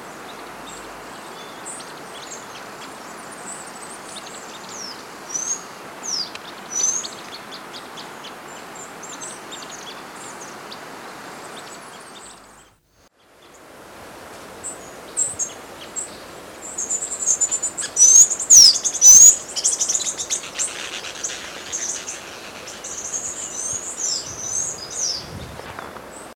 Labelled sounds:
Black-capped Hemispingus (Kleinothraupis atropileus)
- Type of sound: song